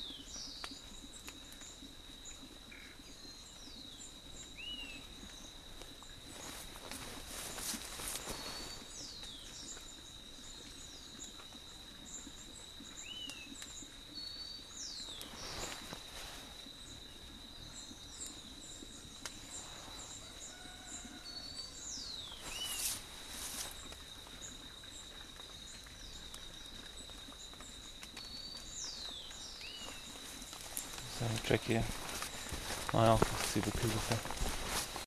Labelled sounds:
Rufous-collared Sparrow (Zonotrichia capensis)
- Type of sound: song